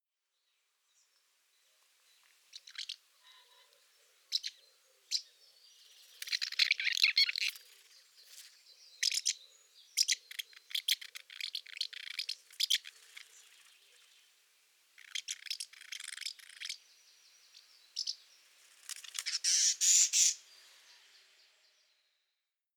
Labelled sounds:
Common House Martin (Delichon urbicum)
- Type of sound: call, flight call, song
- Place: De Cocksdorp, Texel, Noord-Holland, Netherlands
- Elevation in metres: 0
- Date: 2021-05-30 09:56